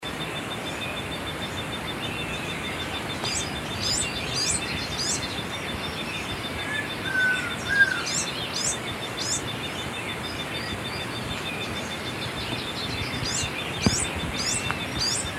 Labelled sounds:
Rufous-chested Tanager (Thlypopsis ornata)
- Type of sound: dawn song
- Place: Azuay: upper Yunguilla Valley, Ecuador
- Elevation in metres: 1750
- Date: 1999-05-08